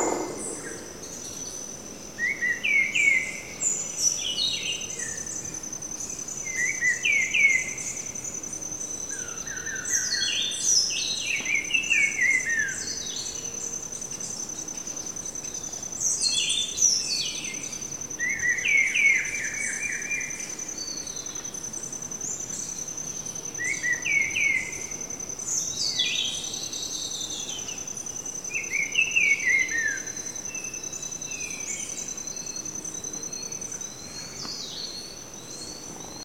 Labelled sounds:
Slate-colored Grosbeak (Saltator grossus)
- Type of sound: song